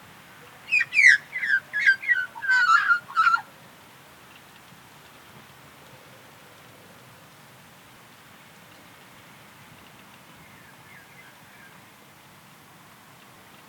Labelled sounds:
Australian Magpie (Gymnorhina tibicen)
- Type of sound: song
- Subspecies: hypoleuca
- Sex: male
- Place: Hobart International Airport, Tasmania, Australia
- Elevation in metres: 10
- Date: 2017-08-18 09:30
- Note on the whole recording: Male calling. Other bird answering in distance